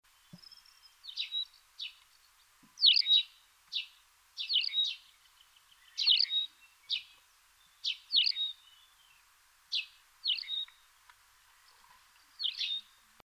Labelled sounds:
Tawny Pipit (Anthus campestris)
- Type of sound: song
- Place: Gmina Różan (near Różan), makowski, mazowieckie, Poland
- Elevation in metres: 110
- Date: 2014-06-07 15:10